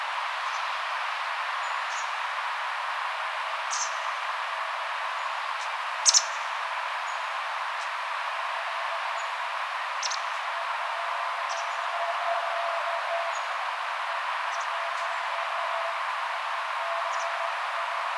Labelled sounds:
White Wagtail (Motacilla alba)
- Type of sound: call
- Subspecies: baicalensis
- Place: Baikal Ringing Station, Tankhoy, Irkutsk, Russian Federation
- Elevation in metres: 440
- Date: 2018-05-24 09:51